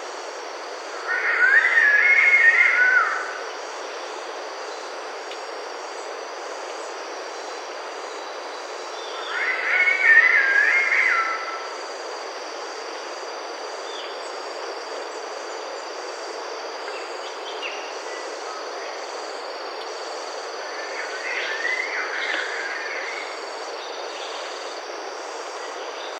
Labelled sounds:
Arfak Catbird (Ailuroedus arfakianus)
- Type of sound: song